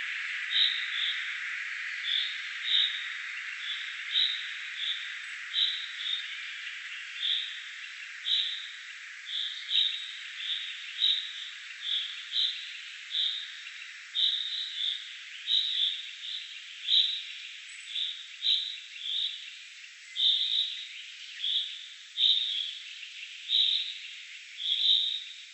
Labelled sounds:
Common Chaffinch (Fringilla coelebs)